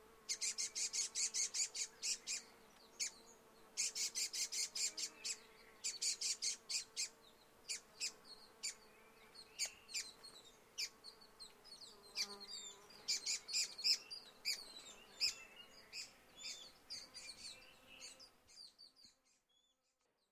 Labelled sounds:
Mascarene Paradise Flycatcher (Terpsiphone bourbonnensis)
- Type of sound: begging call
- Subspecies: bourbonnensis
- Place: La Roche Ecrite Nature Reserve, Réunion, France
- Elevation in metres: 1500
- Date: 2019-03-04 16:30